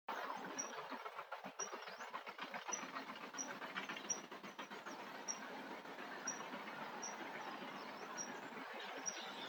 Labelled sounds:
Pale-legged Leaf Warbler (Phylloscopus tenellipes)
- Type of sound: call
- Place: Shanghai, Shanghai, China
- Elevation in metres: 0
- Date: 2021-05-01 10:55